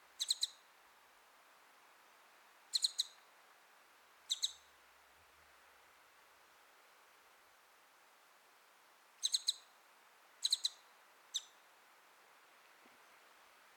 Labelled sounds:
Scimitar-billed Woodcreeper (Drymornis bridgesii)